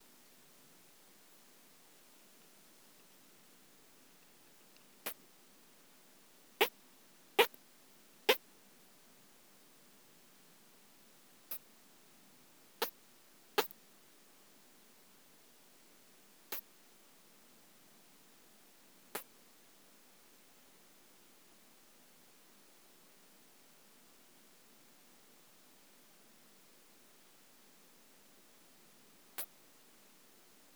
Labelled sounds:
Large Speckled Bush-cricket (Isophya pyrenaea)
- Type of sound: calling song
- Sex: male
- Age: adult
- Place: Cevennes, ca 3 km west of Ganges, France
- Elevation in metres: 3
- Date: 1992-06-05
- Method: studio recording